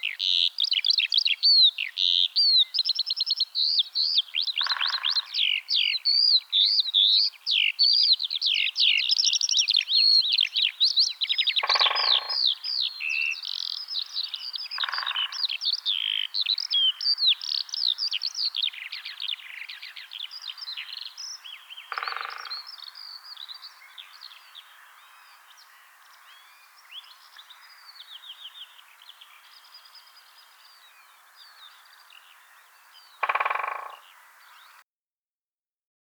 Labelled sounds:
Eurasian Skylark (Alauda arvensis)